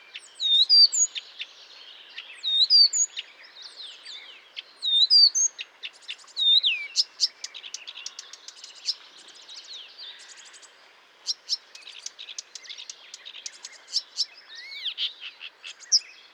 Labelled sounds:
Blyth's Reed Warbler (Acrocephalus dumetorum)
- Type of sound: song